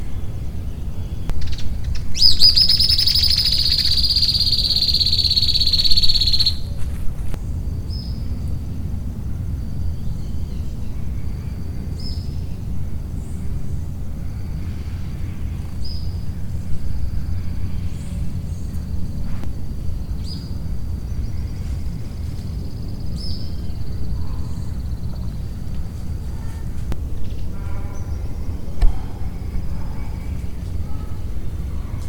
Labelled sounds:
Grey Elaenia (Myiopagis caniceps)
- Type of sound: alarm call
- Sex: female, male
- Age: adult
- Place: Goiânia, Goiânia, Goiás, Brazil
- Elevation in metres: 750
- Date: 2022-05-12 07:00